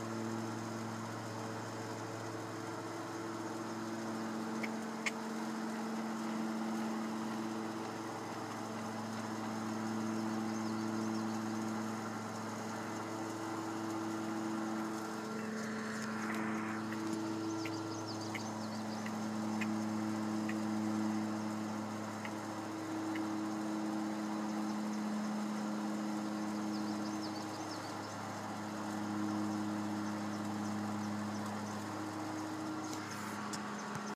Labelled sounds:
Least Bittern (Ixobrychus exilis)
- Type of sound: alarm call